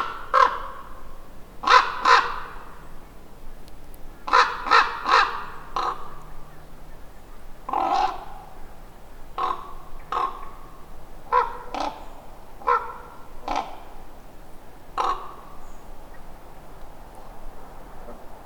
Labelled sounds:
Northern Raven (Corvus corax)
- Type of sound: call